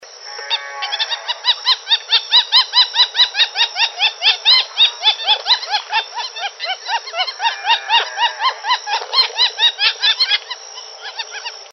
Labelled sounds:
Wattled Jacana (Jacana jacana)
- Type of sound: call
- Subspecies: jacana
- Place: Reserva Ecológica de Guapiaçu, RJ, Brazil
- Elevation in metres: 30
- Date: 2005-04-07 16:30
- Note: Calls from several birds